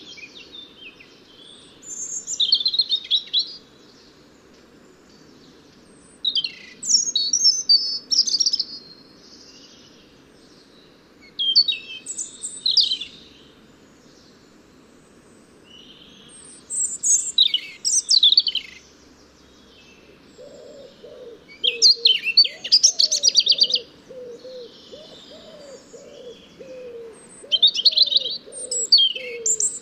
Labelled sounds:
European Robin (Erithacus rubecula)
- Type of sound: song